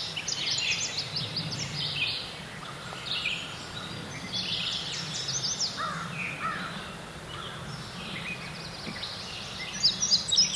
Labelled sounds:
Indigo Bunting (Passerina cyanea)
- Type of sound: song